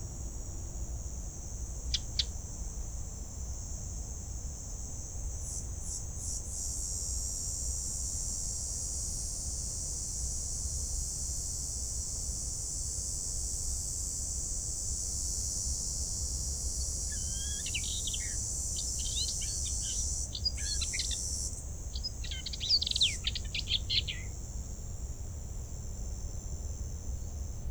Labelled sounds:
Eastern Subalpine Warbler (Curruca cantillans)